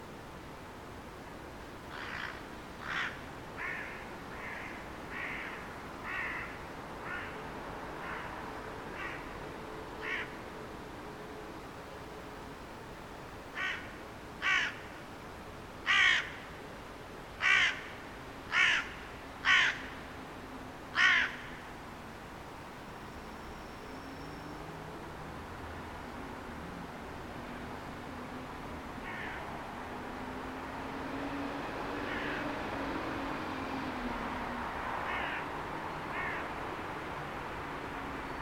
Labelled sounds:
Carrion Crow (Corvus corone)
- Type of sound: nocturnal flight call
- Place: Great Britain (near London), Greater London, England, United Kingdom
- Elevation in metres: 70
- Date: 2020-11-26 18:16